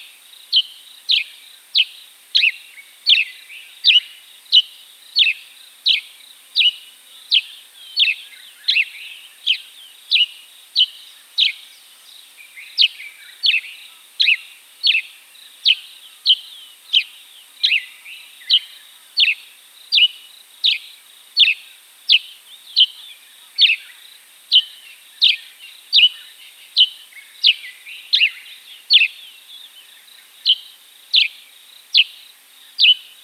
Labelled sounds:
Southern Grey-headed Sparrow (Passer diffusus)
- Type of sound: song